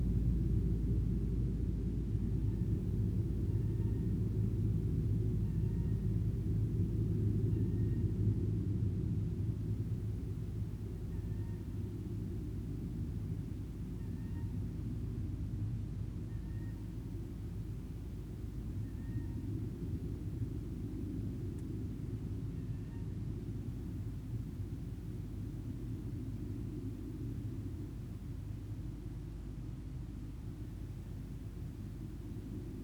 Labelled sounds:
Eurasian Coot (Fulica atra)
- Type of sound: call
- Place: Presly, Cher, Centre-Val de Loire, France
- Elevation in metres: 200
- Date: 2021-04-24 02:00
- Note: Hello, An idea ?